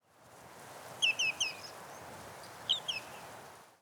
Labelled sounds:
Common Greenshank (Tringa nebularia)
- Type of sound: flight call
- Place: Salinas da Ribeira do Almargem, Tavira, Faro, Portugal
- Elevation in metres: 0
- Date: 2021-03-17 11:39